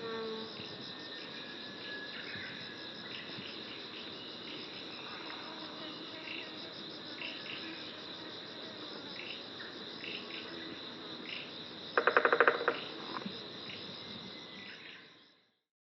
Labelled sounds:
Okinawa Woodpecker (Dendrocopos noguchii)